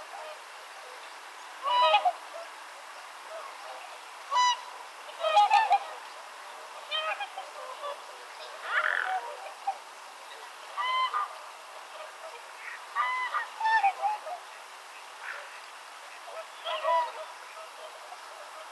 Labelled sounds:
Whooper Swan (Cygnus cygnus)